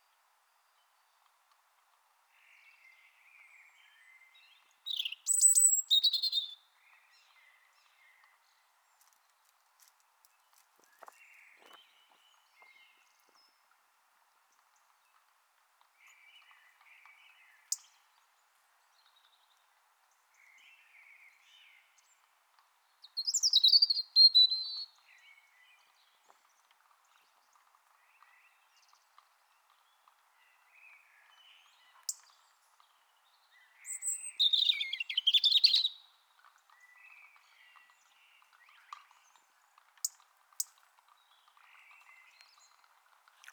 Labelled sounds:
European Robin (Erithacus rubecula)
- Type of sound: song